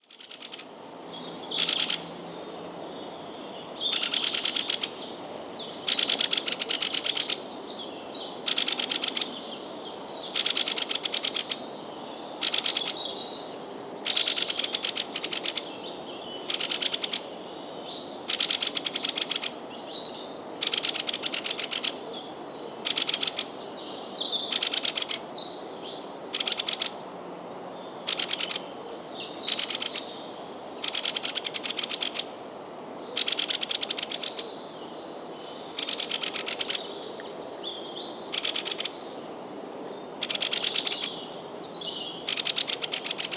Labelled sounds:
Mistle Thrush (Turdus viscivorus)
- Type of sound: alarm call
- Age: adult
- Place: Sisalde, Ames, A Coruña, Galicia, Spain
- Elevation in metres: 30
- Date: 2023-12-30 11:00